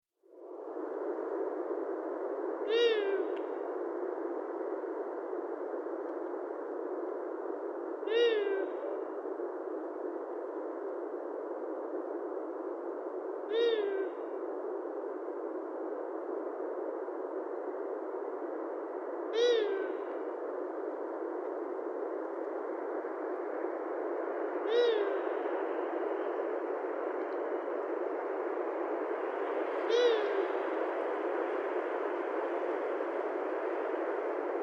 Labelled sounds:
Long-eared Owl (Asio otus)
- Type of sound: song
- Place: Waharday, Luxembourg, Belgium
- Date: 2007-03-17 19:40